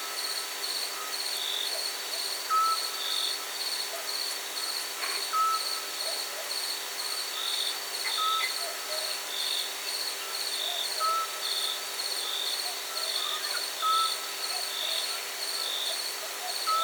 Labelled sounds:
Eurasian Scops Owl (Otus scops)
- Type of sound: song